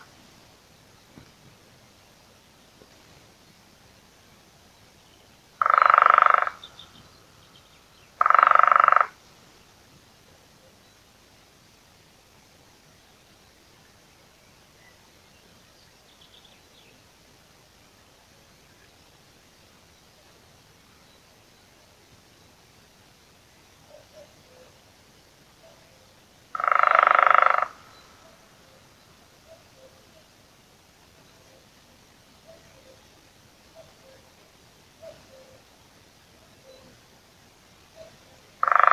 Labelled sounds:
Lesser Spotted Woodpecker (Dryobates minor)
- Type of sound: drumming